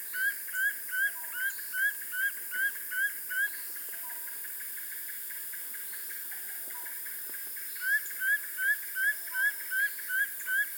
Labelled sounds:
Forest Wood Hoopoe (Phoeniculus castaneiceps)
- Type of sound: song